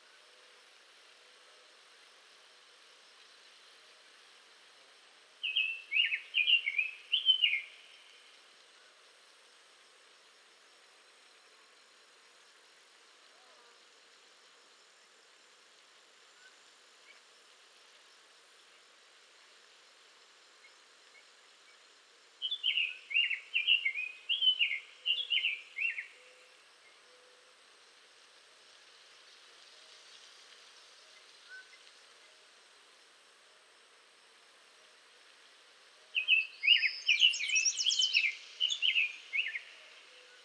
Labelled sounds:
Summer Tanager (Piranga rubra)
- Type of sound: song